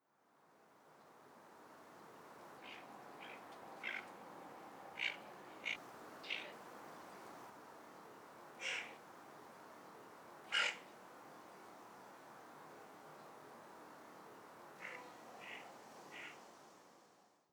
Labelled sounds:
Tufted Duck (Aythya fuligula)
- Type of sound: call, flight call
- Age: adult
- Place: Ida Gerhard, Netherlands
- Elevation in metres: 10
- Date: 2021-05-08 22:16